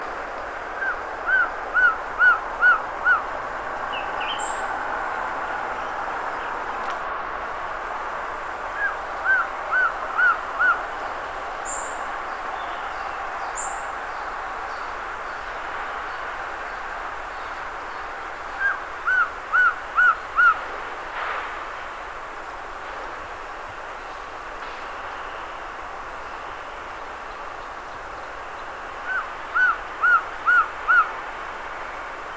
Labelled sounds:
Black-throated Trogon (Trogon rufus)
- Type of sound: song
- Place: Itatiaia National Park, Rio de Janeiro, Brazil
- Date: 2004-07-30 08:30
- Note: ID certainty 100%. (Archiv. tape 327 side B track 34 seq. A)